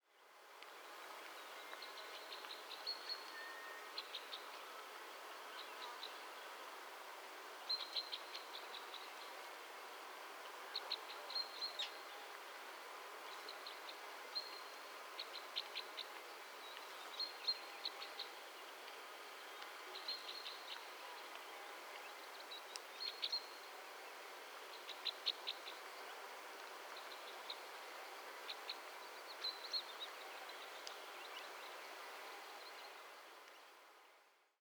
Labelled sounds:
Two-barred Crossbill (Loxia leucoptera)
- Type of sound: call, flight call
- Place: Robertsfors Ö, Robertsfors Municipality, Västerbottens län, Sweden
- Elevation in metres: 0
- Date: 2020-07-10 16:00